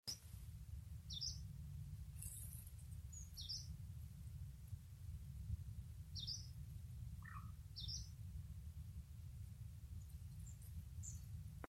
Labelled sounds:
Hume's Leaf Warbler (Phylloscopus humei)
- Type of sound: call
- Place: Carlino, Provincia di Udine, Friuli-Venezia Giulia, Italy
- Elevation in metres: 0
- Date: 2019-12-31 16:30